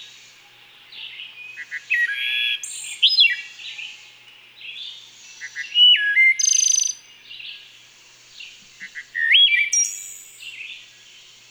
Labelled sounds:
Wood Thrush (Hylocichla mustelina)
- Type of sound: dawn song